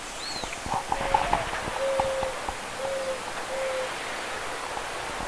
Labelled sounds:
Zenaida Dove (Zenaida aurita)
- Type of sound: song
- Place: Castries, St. Lucia, St Lucia
- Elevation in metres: 45
- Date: 1994-04-23